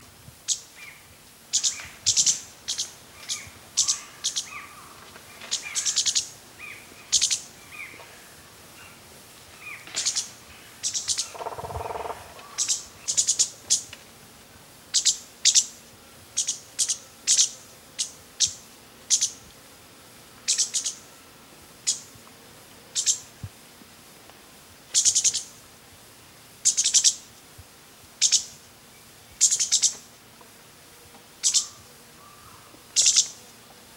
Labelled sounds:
Star-throated Antwren (Rhopias gularis)
- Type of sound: call
- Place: Intervales National Park, Sao Paulo, Brazil
- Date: 2004-08-04 16:30
- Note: ID certainty 100%. (Archiv. tape 330 side A track 17 seq. A)